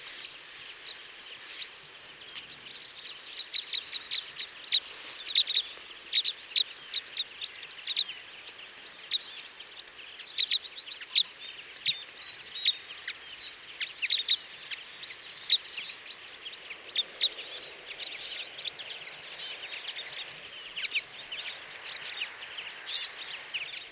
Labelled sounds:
Red Crossbill (Loxia curvirostra)
- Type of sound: flight call
- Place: Carolles, Manche, Normandie, France
- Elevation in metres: 40
- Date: 2021-10-23 09:00